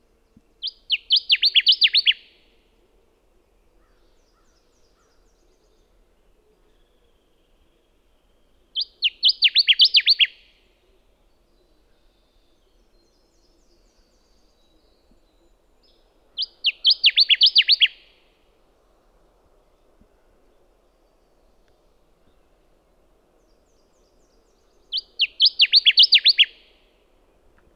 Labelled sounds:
Connecticut Warbler (Oporornis agilis)
- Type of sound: song
- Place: Belden Swamp State Natural Area, Douglas County, Wisconsin., United States
- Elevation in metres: 389
- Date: 2012-06-06 06:00
- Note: singing from the top of a spruce